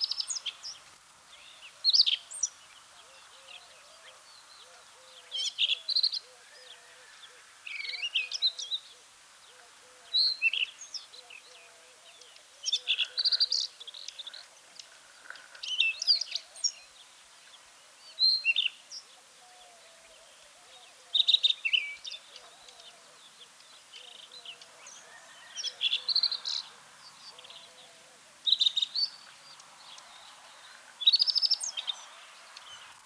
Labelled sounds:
Rufous-tailed Scrub Robin (Cercotrichas galactotes)
- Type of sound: song